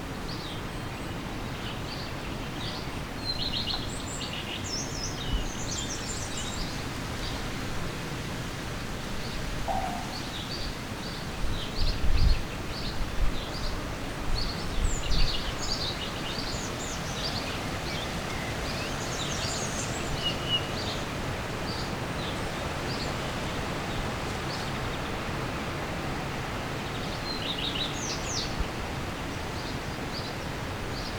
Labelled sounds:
Common Redstart (Phoenicurus phoenicurus)
- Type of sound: song